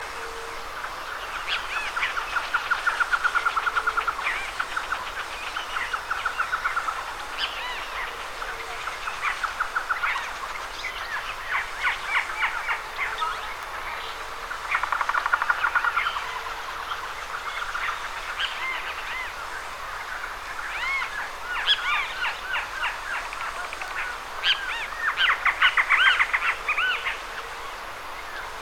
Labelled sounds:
Citreoline Trogon (Trogon citreolus)
- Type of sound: song
- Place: Zipolite, Oaxaca 0 -, Mexico
- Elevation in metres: 20
- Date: 2001-03-15 09:00